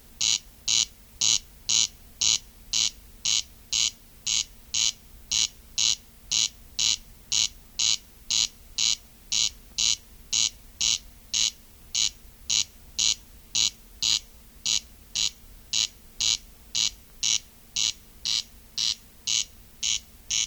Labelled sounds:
Corn Crake (Crex crex)
- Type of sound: song